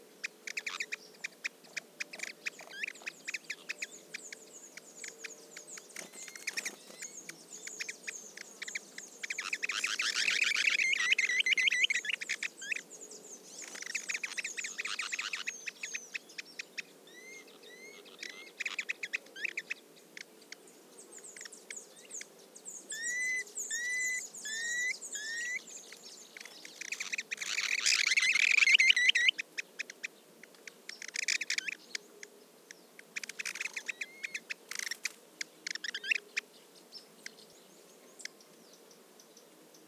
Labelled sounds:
Planalto Tyrannulet (Phyllomyias fasciatus)
- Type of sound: song, subsong
- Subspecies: brevirostris
- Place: Poções, State of Bahia, Brazil
- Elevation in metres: 850
- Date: 2023-01-07 10:00